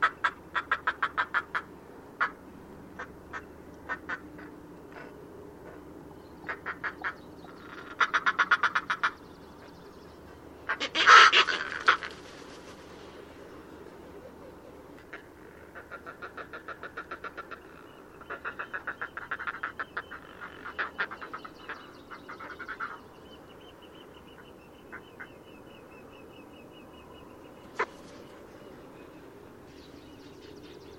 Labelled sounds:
Northern Fulmar (Fulmarus glacialis)
- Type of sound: call